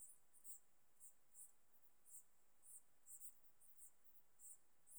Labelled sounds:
Schmidt's Marbled Bush-cricket (Eupholidoptera schmidti)
- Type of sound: calling song
- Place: Vlorë, Dukat (village), Albania
- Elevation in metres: 370
- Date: 2023-07-28 01:38